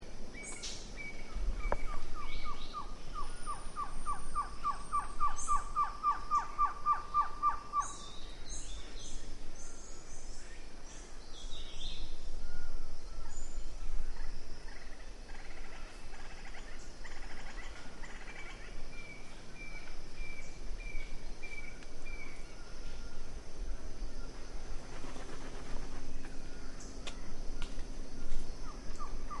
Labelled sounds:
Green-backed Trogon (Trogon viridis)
- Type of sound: song
- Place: Cristalino Jungle Lodge, MT, Brazil
- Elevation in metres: 260
- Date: 2011-09-22 06:32
- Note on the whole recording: Along the Taboca trail in terra firme forest